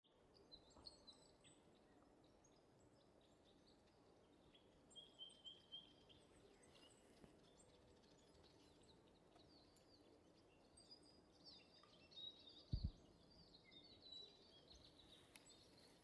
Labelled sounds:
Red Crossbill (Loxia curvirostra)
- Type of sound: call
- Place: Zakopane, tatrzański, małopolskie, Poland
- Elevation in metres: 900
- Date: 2016-01-23 10:00